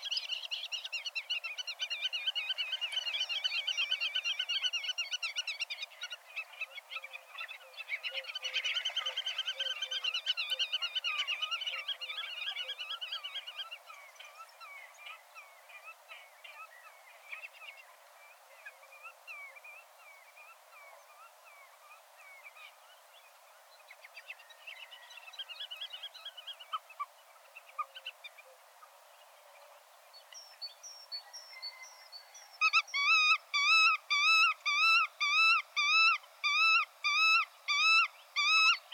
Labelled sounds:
Black-tailed Godwit (Limosa limosa)